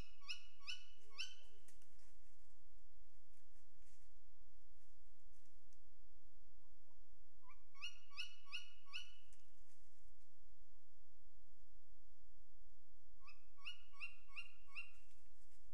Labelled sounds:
Tawny Owl (Strix aluco)
- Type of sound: call